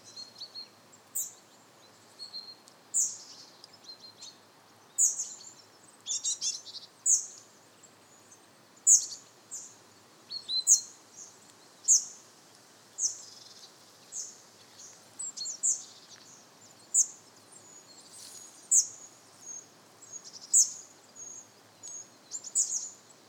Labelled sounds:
Spotted Flycatcher (Muscicapa striata)
- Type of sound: call